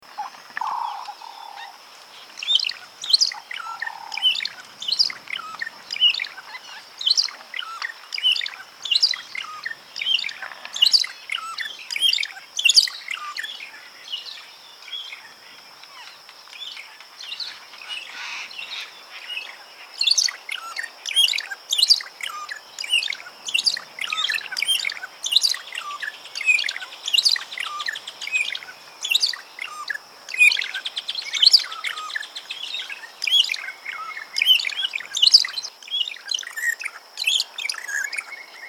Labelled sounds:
Magpie Shrike (Urolestes melanoleucus)
- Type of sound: song
- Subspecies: aequatorialis
- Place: Tarangire National Park, Tanzania
- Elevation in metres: 1200
- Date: 2017-10-29 07:35